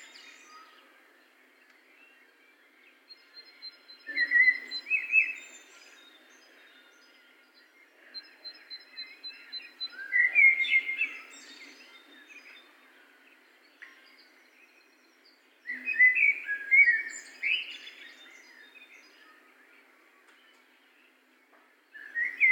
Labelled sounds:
Common Blackbird (Turdus merula)
- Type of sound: song